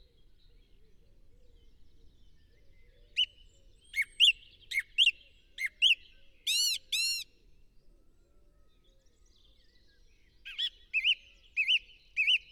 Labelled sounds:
Song Thrush (Turdus philomelos)
- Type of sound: song
- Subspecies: clarkei
- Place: Ryedale District (near Helperthorpe), North Yorkshire, England, United Kingdom
- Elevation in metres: 80
- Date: 2018-04-13 04:40